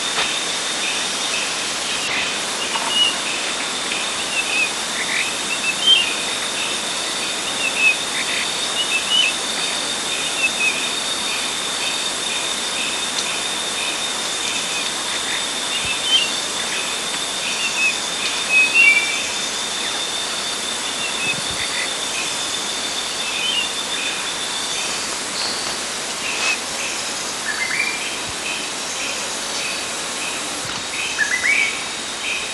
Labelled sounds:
White-starred Robin (Pogonocichla stellata)
- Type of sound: song